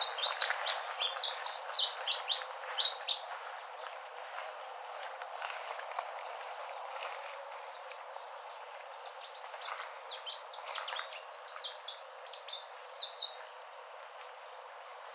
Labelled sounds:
Buff-breasted Mountain Tanager (Dubusia taeniata)
- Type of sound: song